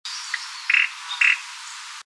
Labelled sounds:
Ochre-faced Tody-Flycatcher (Poecilotriccus plumbeiceps)
- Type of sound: song
- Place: Itatiaia National Park, Três Picos trail, Itatiaia, Rio de Janeiro, Brazil
- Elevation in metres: 1200
- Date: 1999-10-14 00:00